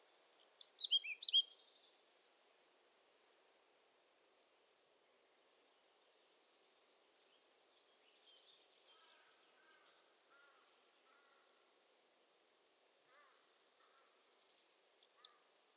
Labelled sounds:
European Pied Flycatcher (Ficedula hypoleuca)
- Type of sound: song
- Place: Forêt Domaniale des Trois Pignons (near Arbonne-la-Forêt), Seine-et-Marne, Île-de-France, France
- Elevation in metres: 70
- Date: 2020-05-12 06:00